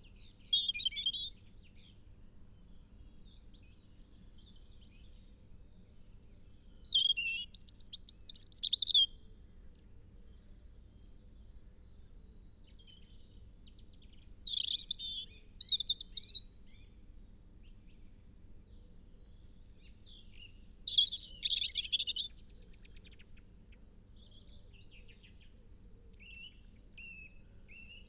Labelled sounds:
European Robin (Erithacus rubecula)
- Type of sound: song